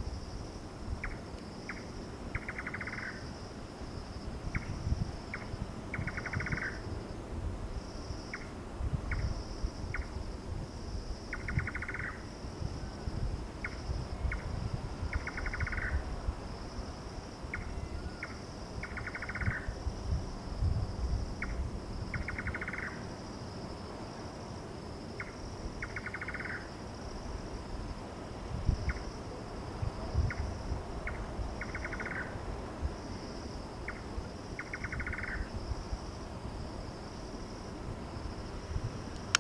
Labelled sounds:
Indian Nightjar (Caprimulgus asiaticus)
- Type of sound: call